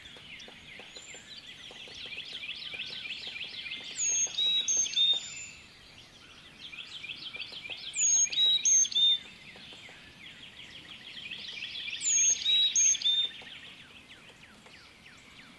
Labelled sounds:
Carolina Chickadee (Poecile carolinensis)
- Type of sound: song
- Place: Skidaway Island, Chatham County, GA USA, United States
- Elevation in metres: 5
- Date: 2014-04-06 09:00